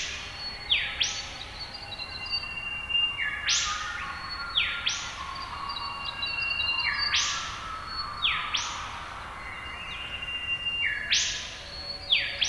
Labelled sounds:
Australian Golden Whistler (Pachycephala pectoralis)
- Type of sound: dawn song